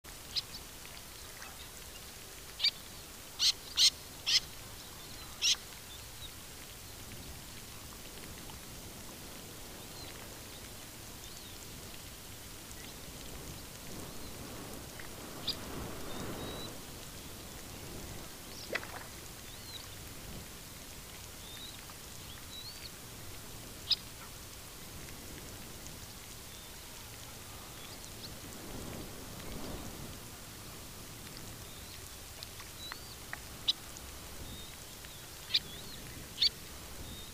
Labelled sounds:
Little Tern (Sternula albifrons)
- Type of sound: flight call
- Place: salinas de bonanza, sanlúcar de barrameda, cádiz, andalucía, Spain
- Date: 2016-06-18